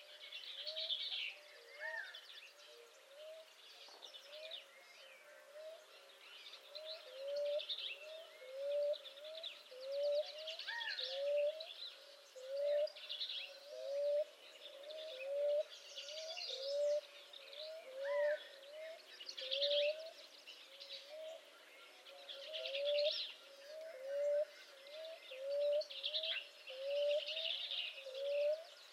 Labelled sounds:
Common Ground Dove (Columbina passerina)
- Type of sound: song